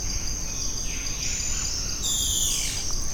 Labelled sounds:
Black-spotted Bare-eye (Phlegopsis nigromaculata)
- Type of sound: song
- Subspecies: nigromaculata
- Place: Inkaterra Guides Field Station, Tambopata, Madre de Dios, Peru
- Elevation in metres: 200
- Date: 2019-09-05 07:00